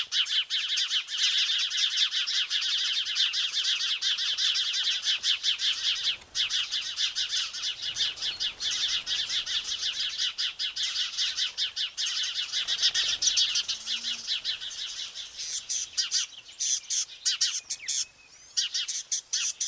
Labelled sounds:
House Sparrow (Passer domesticus)